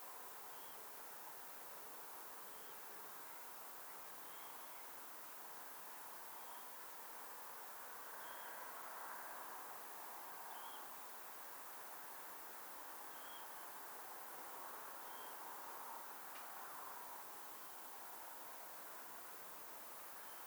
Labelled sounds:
Dunlin (Calidris alpina)
- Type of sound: nocturnal flight call
- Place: Arrondissement Brugge (near Brugge), West-Vlaanderen, Vlaams Gewest, Belgium
- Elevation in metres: 10
- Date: 2024-04-29 04:30